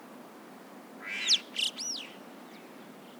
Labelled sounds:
Alpine Chough (Pyrrhocorax graculus)
- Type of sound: call
- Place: Galibier, France
- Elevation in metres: 2500
- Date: 2023-06-20 10:30
- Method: in the hand